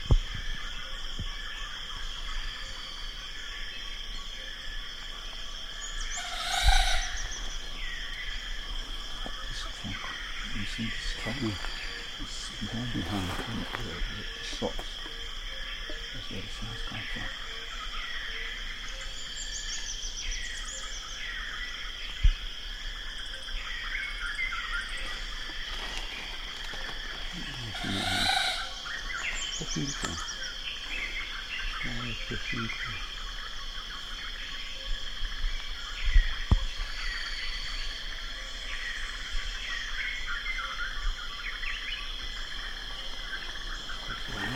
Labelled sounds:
Grey-headed Broadbill (Smithornis sharpei)
- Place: mount kupé, max's trail, Cameroon
- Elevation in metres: 1200
- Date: 2009-03-09